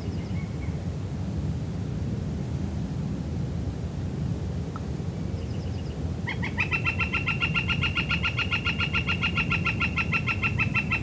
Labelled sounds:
Northern Flicker (Colaptes auratus)
- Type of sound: call